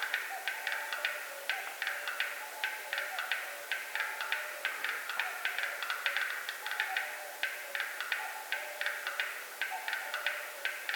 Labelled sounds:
Black-billed Capercaillie (Tetrao urogalloides)
- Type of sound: call